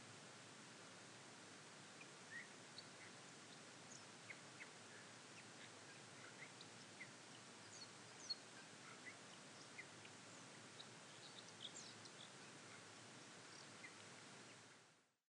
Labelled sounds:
Parrot Crossbill (Loxia pytyopsittacus)
- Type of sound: song